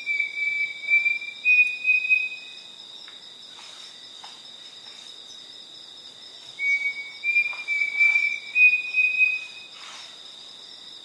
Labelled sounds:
Pavonine Cuckoo (Dromococcyx pavoninus)
- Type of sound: song